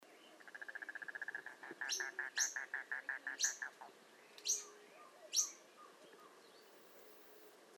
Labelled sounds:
Mangrove Cuckoo (Coccyzus minor)
- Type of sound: call
- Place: Parque La Colorada, Álamos, Sonora, Mexico
- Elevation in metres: 400
- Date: 2018-07-23 18:49